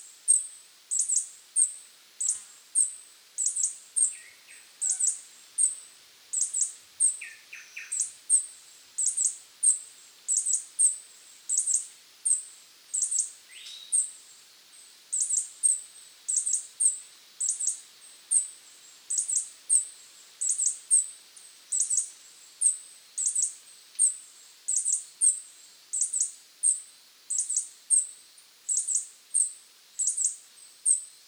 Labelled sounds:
Great-billed Hermit (Phaethornis malaris)